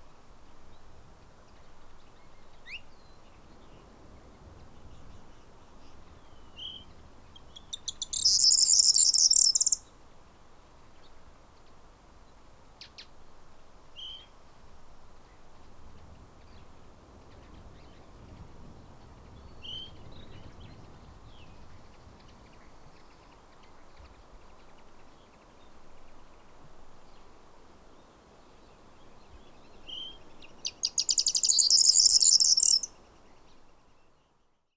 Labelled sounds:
Corn Bunting (Emberiza calandra)
- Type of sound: song